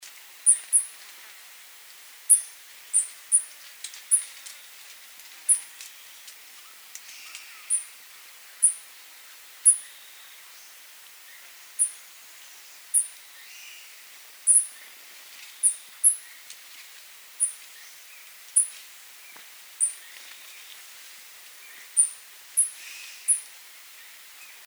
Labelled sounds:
Uniform Finch (Haplospiza unicolor)
- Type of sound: call
- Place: Parque Estadual Intervales, SP, Brazil
- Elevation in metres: 850
- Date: 2005-05-19 10:00